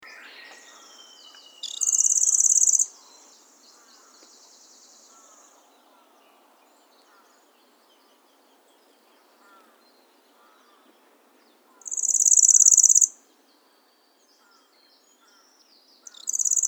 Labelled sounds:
Lanceolated Warbler (Locustella lanceolata)
- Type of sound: song
- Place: Lake Furen (site 4) Hokkaido, Japan
- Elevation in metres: 0
- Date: 2013-06-23 06:19
- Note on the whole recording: In reeds and other marshy vegetation at the edge of pine forest